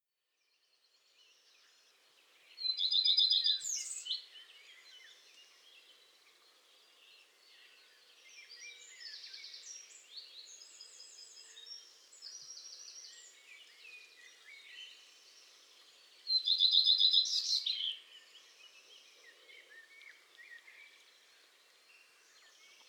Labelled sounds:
Common Redstart (Phoenicurus phoenicurus)
- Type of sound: song
- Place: De Koog, Texel, North Holland, Netherlands
- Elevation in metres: 10
- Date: 2021-05-30 05:41